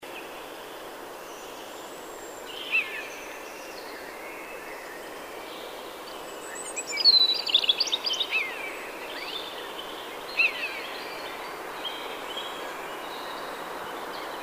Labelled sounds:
Common Buzzard (Buteo buteo)
- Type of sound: alarm call, flight call
- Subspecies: vulpinus
- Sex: male
- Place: Iisaku Parish, Ida-Viru County, Estonia
- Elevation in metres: 50
- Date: 2010-04-29 12:00
- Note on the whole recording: on Pair of White-tailed Eagles